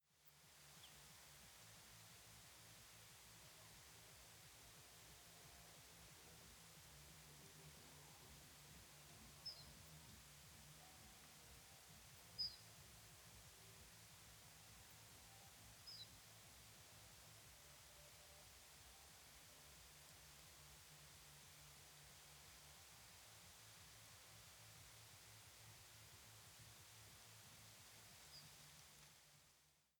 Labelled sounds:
Ortolan Bunting (Emberiza hortulana)
- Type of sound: nocturnal flight call
- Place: Cordes-sur-Ciel, Tarn, Occitanie, France
- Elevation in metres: 300
- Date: 2018-08-25 04:30